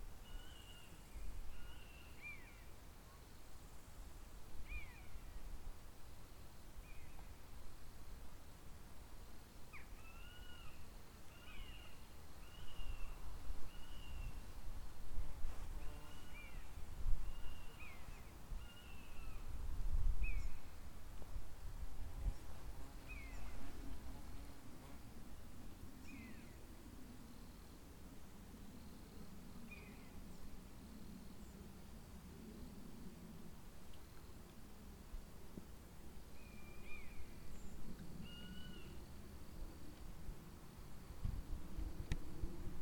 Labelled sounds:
Common Buzzard (Buteo buteo)
- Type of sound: call